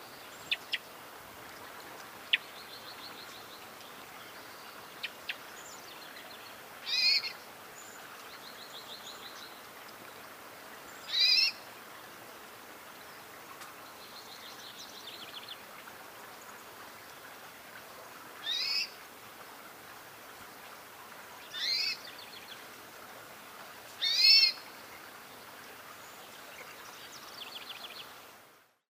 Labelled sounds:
Hermit Thrush (Catharus guttatus)
- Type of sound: call